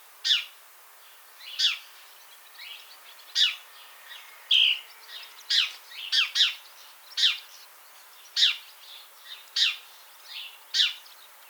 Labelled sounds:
House Sparrow (Passer domesticus)
- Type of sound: call